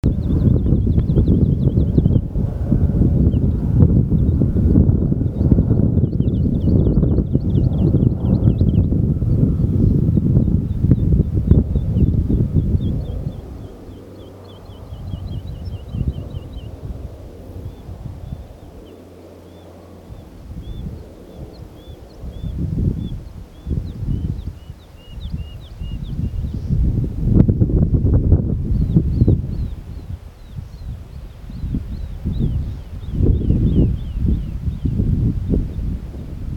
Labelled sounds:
Woodlark (Lullula arborea)
- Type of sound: song
- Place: Strängnäs Municipality, Södermanlands län, Sweden
- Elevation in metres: 30
- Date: 2020-06-30 13:56